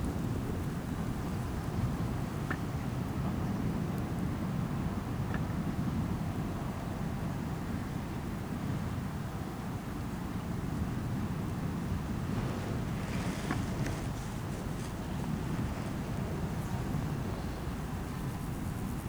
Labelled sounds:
Italian Dune Grasshopper (Omocestus uvarovi)
- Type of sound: calling song